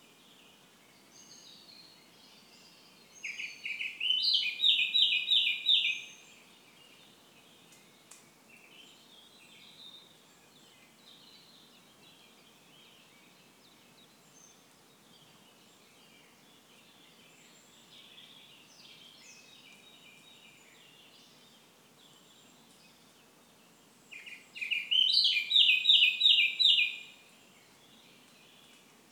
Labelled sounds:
Eurasian Blackcap (Sylvia atricapilla)
- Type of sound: song